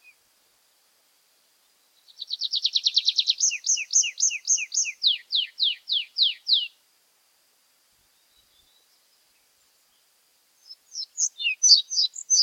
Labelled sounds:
Semicollared Flycatcher (Ficedula semitorquata)
- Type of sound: song